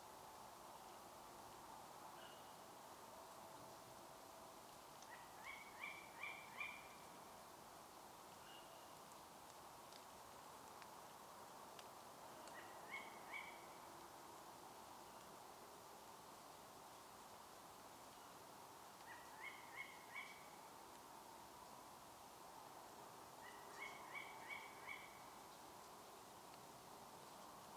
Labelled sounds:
Tawny Owl (Strix aluco)
- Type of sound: call